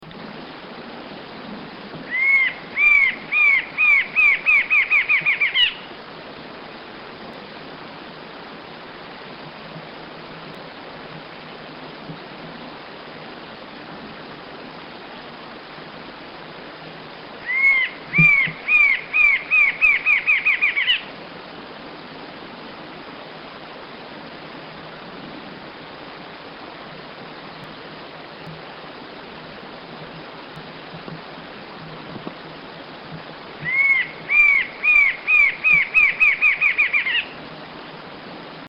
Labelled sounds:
Rufous-capped Antshrike (Thamnophilus ruficapillus)
- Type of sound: song
- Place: Fazenda Cerro Azul, Rio Negrinho, Santa Catarina, Brazil
- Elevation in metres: 960
- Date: 2007-08-02